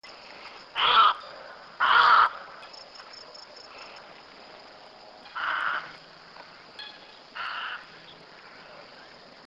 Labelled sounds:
Snowy Egret (Egretta thula)
- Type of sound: call
- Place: Fazenda Castanheiras (APA -Bororé - Colonia) São Paulo, SP, Brazil
- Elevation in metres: 760
- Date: 2009-05-26 17:00
- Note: Gallinula chloropus